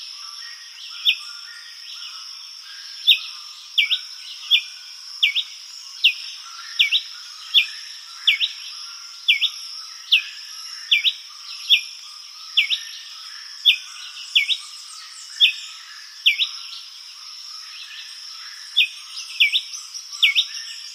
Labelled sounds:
Ruby-crowned Tanager (Tachyphonus coronatus)
- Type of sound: song